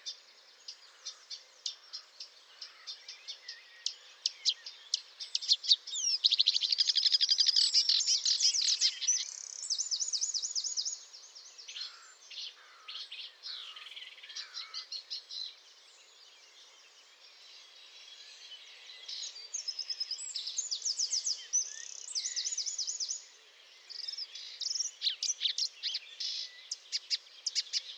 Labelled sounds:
Marsh Warbler (Acrocephalus palustris)